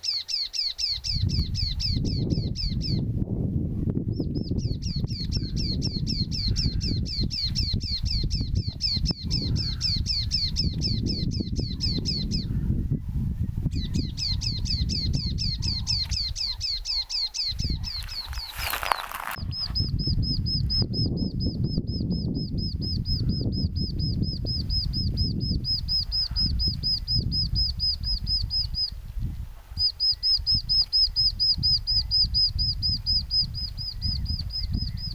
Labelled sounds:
Rufous-eared Warbler (Malcorus pectoralis)
- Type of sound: call